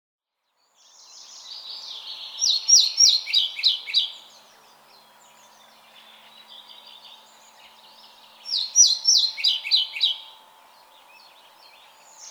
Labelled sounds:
European Pied Flycatcher (Ficedula hypoleuca)
- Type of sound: song
- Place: Kaitamäki, Espoo, Uusimaa, Finland
- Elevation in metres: 20
- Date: 2014-06-01 05:30